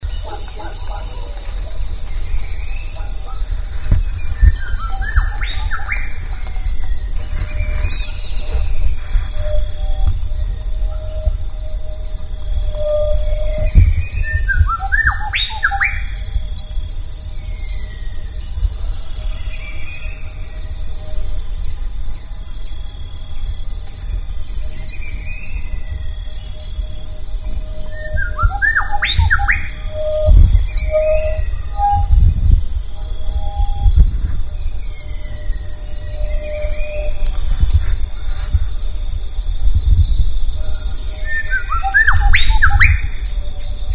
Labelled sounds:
Whiskered Wren (Pheugopedius mystacalis)
- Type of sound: song
- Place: San Bernardo (Cundinamarca), Colombia
- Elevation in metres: 2500
- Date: 2008-08-03